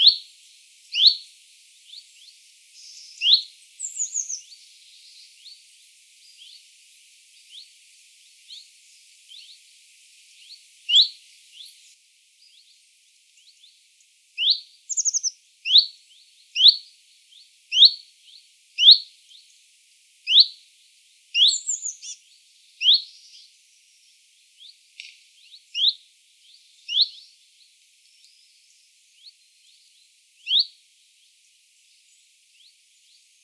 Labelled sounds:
Common Chiffchaff (Phylloscopus collybita)
- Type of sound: call